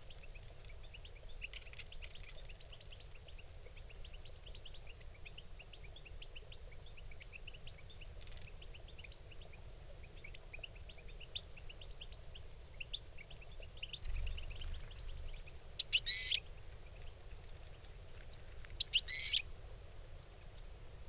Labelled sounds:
European Goldfinch (Carduelis carduelis)